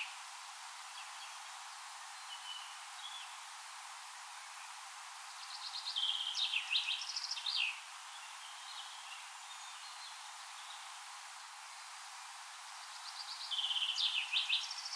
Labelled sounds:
Common Chaffinch (Fringilla coelebs)
- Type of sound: song